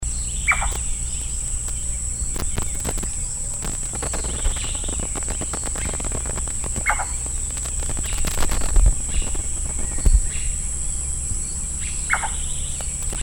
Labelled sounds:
Bicolored Wren (Campylorhynchus griseus)
- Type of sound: call
- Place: Coloso, Sucre, Montes de Maria, Colombia
- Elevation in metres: 300
- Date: 2011-08-08 08:00